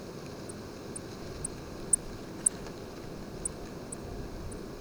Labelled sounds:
Dark-eyed Junco (Junco hyemalis)
- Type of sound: nocturnal flight call
- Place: Township Of Cavan Monaghan (near Millbrook), Peterborough County, Ontario, Canada
- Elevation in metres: 260
- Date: 2021-10-19 03:00
- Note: 26 ms, 7.5 - 11 kHz, presumed calling while flying